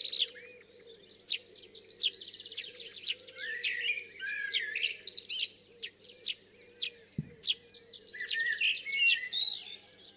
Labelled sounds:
Common Blackbird (Turdus merula)
- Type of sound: song